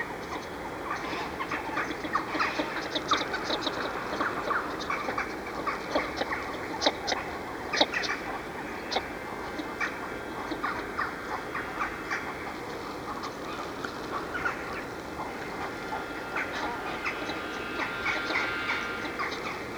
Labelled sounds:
Northern Shoveler (Spatula clypeata)